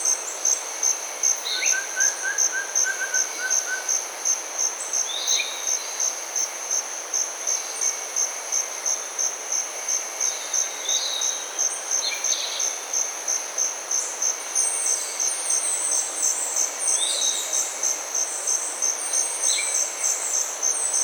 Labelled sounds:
Wing-barred Piprites (Piprites chloris)
- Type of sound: song
- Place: Rio Claro, Doradal, Antioquia, Colombia
- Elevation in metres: 400
- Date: 2020-03-13 16:30